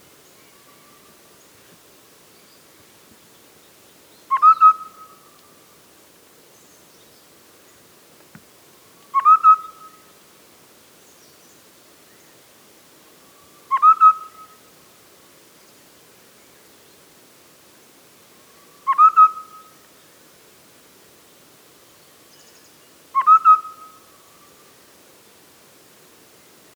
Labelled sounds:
Streak-breasted Scimitar Babbler (Pomatorhinus ruficollis)
- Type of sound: song